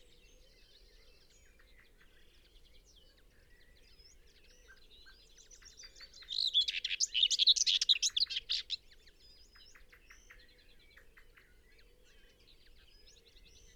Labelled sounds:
Common Whitethroat (Curruca communis)
- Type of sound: song